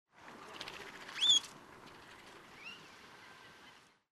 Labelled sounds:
Groundscraper Thrush (Turdus litsitsirupa)
- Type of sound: flight call
- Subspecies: simensis
- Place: Gefersa reservoir, Addis Ababa, Ethiopia
- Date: 2015-11-29 16:00